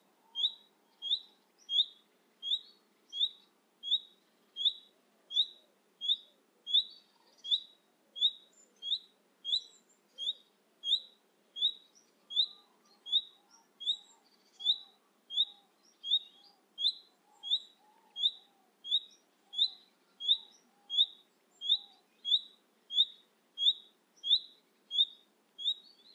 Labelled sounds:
Common Nightingale (Luscinia megarhynchos)
- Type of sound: call
- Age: adult
- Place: Oder-Spree (near Tauche), Brandenburg, Germany
- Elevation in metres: 70
- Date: 2020-07-18 06:34